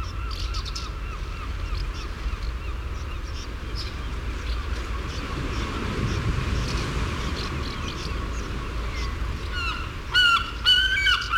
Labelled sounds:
Common House Martin (Delichon urbicum)